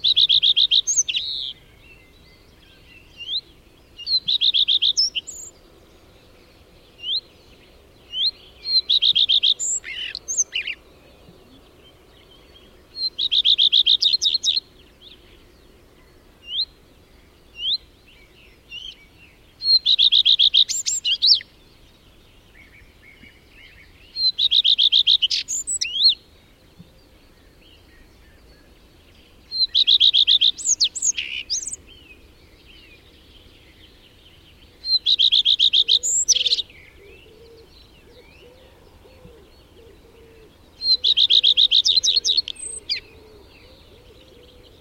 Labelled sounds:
Common Redstart (Phoenicurus phoenicurus)
- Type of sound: song